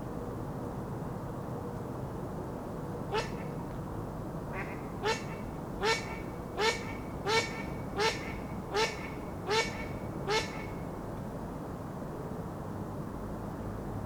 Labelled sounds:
Mallard (Anas platyrhynchos)
- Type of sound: autumn call